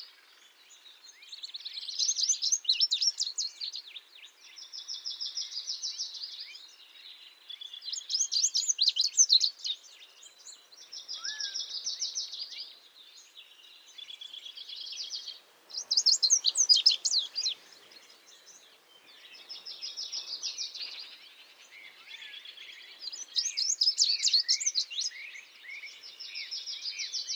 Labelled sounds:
Lazuli Bunting (Passerina amoena)
- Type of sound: song